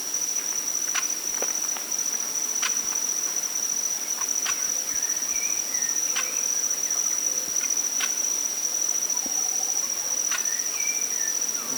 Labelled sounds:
Crested Oropendola (Psarocolius decumanus)